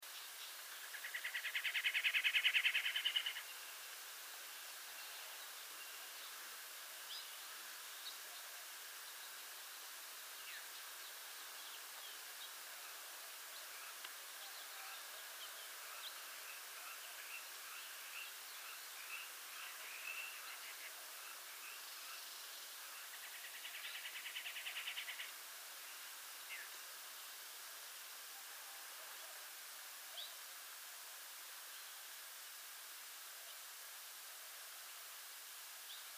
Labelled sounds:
Cactus Wren (Campylorhynchus brunneicapillus)
- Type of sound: song
- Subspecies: affinis
- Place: San Ignacio Oasis, Mulegé Municipality, Baja California Sur, Mexico
- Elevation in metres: 100
- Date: 2021-04-23 06:13